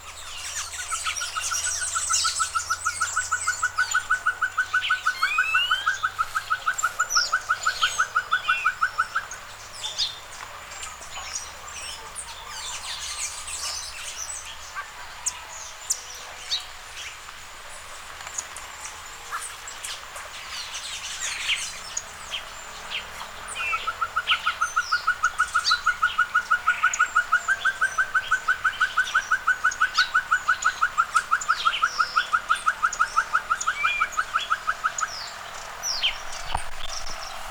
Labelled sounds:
Pacific Pygmy Owl (Glaucidium peruanum)
- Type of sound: song